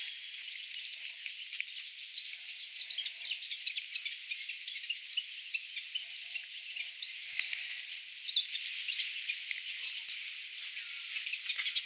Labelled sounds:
Manipur Fulvetta (Fulvetta manipurensis)
- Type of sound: alarm call, call
- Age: adult
- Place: Lower Dibang Valley (near 11 K.M. Point), East Division, Arunachal Pradesh, India
- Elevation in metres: 2400
- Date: 2024-02-08 10:00
- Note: calls of a group of birds approaching upon playback of Collared Owlet calls